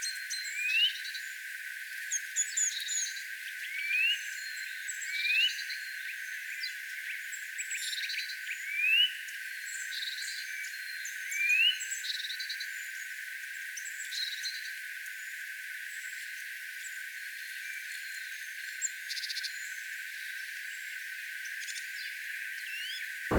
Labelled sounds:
Eurasian Nuthatch (Sitta europaea)
- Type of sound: call